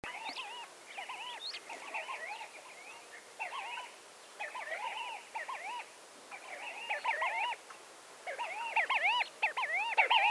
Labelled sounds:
Namaqua Sandgrouse (Pterocles namaqua)
- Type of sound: call, flight call
- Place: Koa Dunes (near Aggeneys), Namakwa, Northern Cape, South Africa
- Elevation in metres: 850
- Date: 2019-10-25 08:32